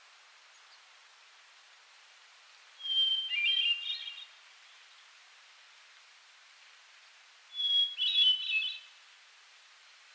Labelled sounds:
Hermit Thrush (Catharus guttatus)
- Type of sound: song